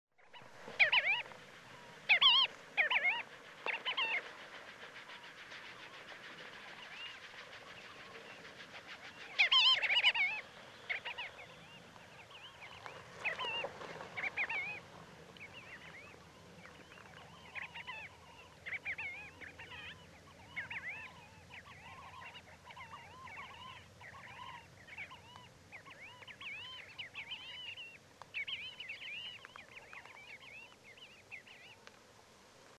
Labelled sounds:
Namaqua Sandgrouse (Pterocles namaqua)
- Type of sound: call
- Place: P2250, Tangua, Western Cape, South Africa
- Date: 2017-09-19 09:00